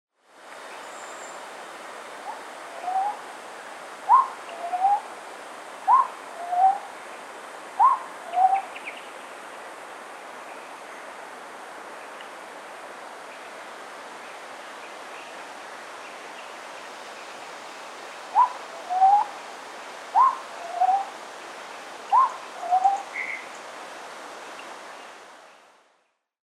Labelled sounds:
MacKinlay's Cuckoo-Dove (Macropygia mackinlayi)
- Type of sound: song
- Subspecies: arossi
- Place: Kaitare'ei, Kunua District, Autonomous Region of Bougainville, Papua New Guinea
- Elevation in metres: 800
- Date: 2019-10-25 09:45